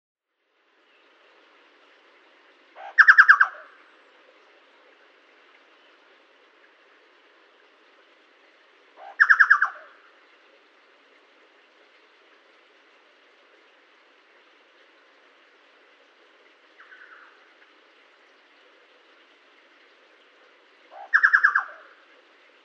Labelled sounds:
Chucao Tapaculo (Scelorchilus rubecula)
- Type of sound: song
- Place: PN Puyehue-Aguas Calientes, X Región, Chile
- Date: 2018-12-03 11:00